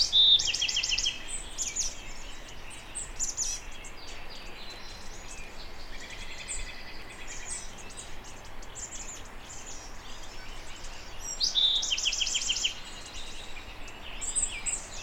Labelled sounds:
Chestnut-backed Chickadee (Poecile rufescens)
- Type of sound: call